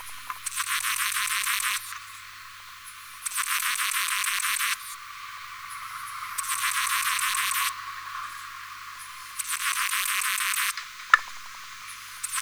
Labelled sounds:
Pygmy Saddle Bush-cricket (Ephippiger ruffoi)
- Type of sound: calling song
- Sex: male
- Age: adult
- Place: L'Aqulia, Gran Sasso: Campo Imperatore, Rif. Fonte Vetica, Italy
- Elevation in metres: 1650
- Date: 1996-09-08
- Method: studio recording
- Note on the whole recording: Filename: epru9611.wav; tape no.: S2/1996A